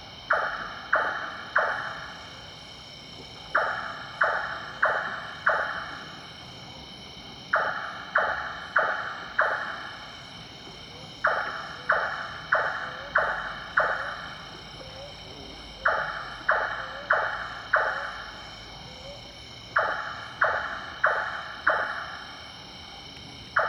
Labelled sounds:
Large-tailed Nightjar (Caprimulgus macrurus)
- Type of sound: song